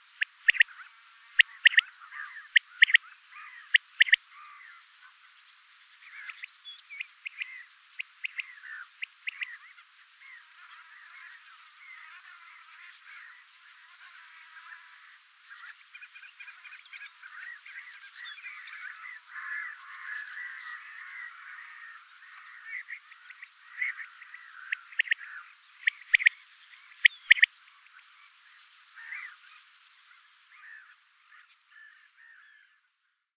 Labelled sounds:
Common Quail (Coturnix coturnix)